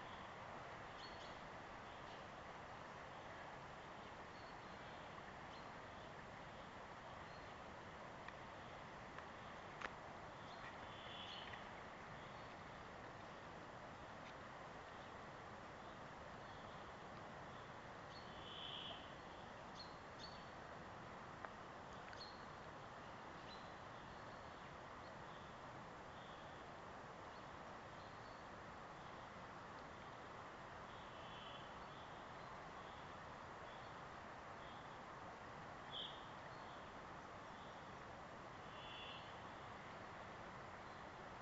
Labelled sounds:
Brambling (Fringilla montifringilla)
- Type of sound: song